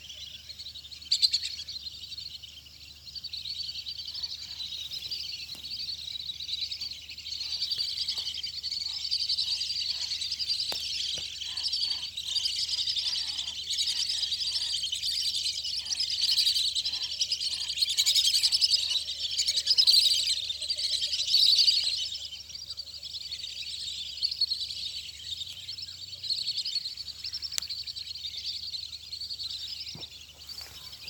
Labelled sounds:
Wandering Whistling Duck (Dendrocygna arcuata)
- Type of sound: flight call
- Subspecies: australis
- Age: adult
- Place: Fogg Dam, Litchfield Municipality, Northern Territory, Australia
- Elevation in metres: 10
- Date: 2021-07-25 07:56
- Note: calls from flying flock, both high pitched peeps and low pitched croaks; also wing noise